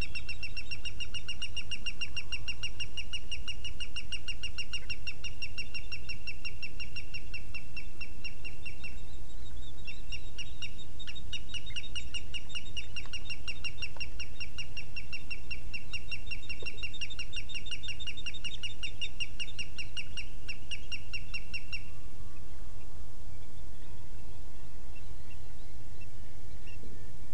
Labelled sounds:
Common Greenshank (Tringa nebularia)
- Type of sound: call